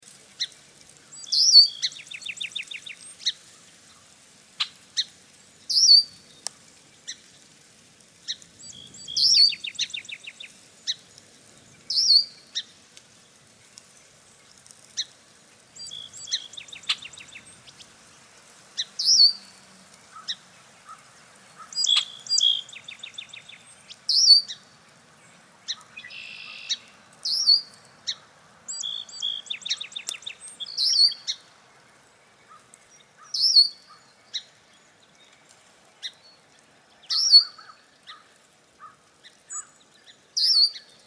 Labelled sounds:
Red-winged Blackbird (Agelaius phoeniceus)
- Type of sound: call
- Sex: male
- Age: adult
- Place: HBHS Hollis, Hillsborough County, New Hampshire, United States
- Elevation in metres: 130
- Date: 2020-04-15 09:30